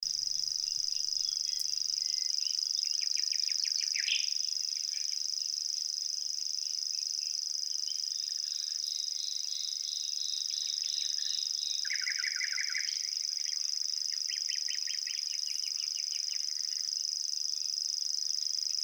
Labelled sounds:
Common Grasshopper Warbler (Locustella naevia)
- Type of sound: song
- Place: Birieux, Ain, Auvergne-Rhône-Alpes, France
- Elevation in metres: 280
- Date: 2014-05-18 04:00